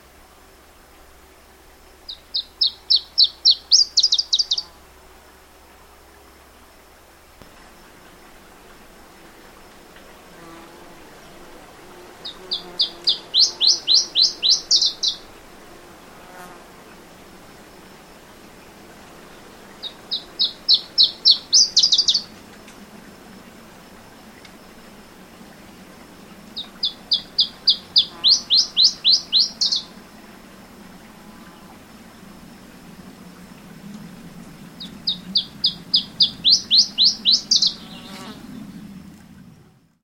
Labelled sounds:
Iberian Chiffchaff (Phylloscopus ibericus)
- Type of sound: song